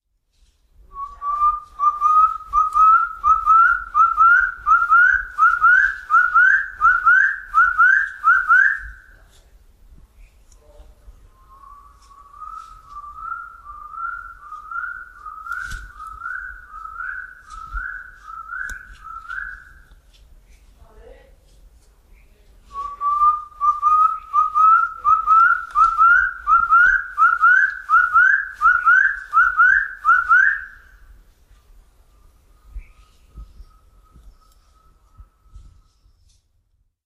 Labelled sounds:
Hill Partridge (Arborophila torqueola)
- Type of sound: song
- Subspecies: torqueola
- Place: Mount Victoria, Myanmar
- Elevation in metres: 2700
- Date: 2012-12-10 14:30